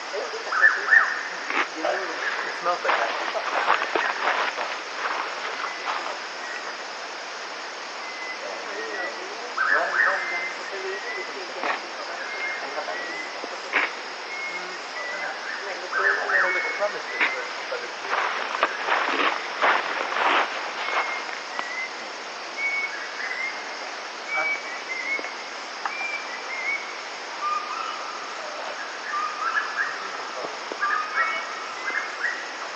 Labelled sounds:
Elegant Pitta (Pitta elegans)
- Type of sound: call
- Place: Lewa, Sumba, Indonesia
- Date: 2019-08-08 17:07
- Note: Pre-roost calls